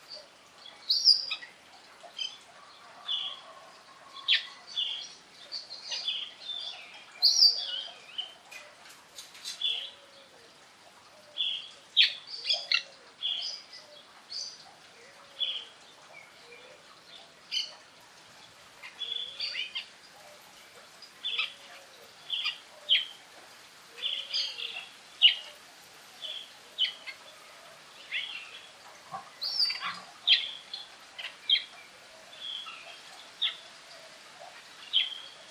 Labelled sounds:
Variable Oriole (Icterus pyrrhopterus)